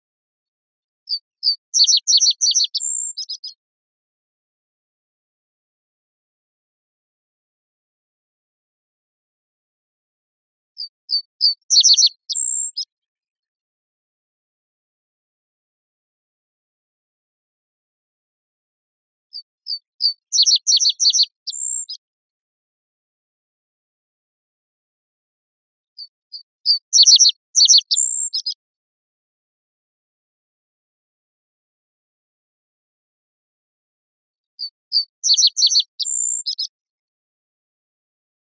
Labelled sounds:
Common Reed Bunting (Emberiza schoeniclus)
- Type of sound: song